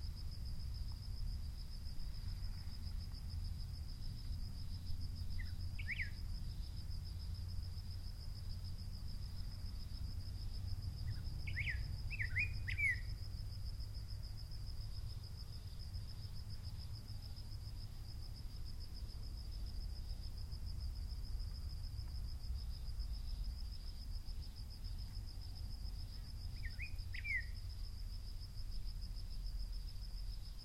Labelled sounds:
Yellow Grosbeak (Pheucticus chrysopeplus)
- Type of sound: song